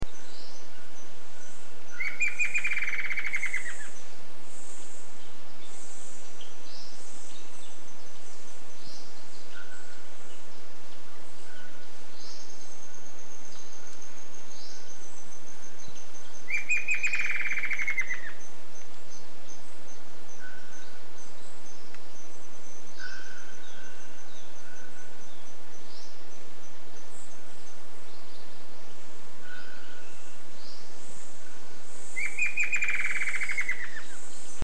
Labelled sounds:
Rufous-margined Antwren (Herpsilochmus rufimarginatus)
- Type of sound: song
- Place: Reserva Ecológica de Guapiaçu, RJ, Brazil
- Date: 2006-09-20 11:40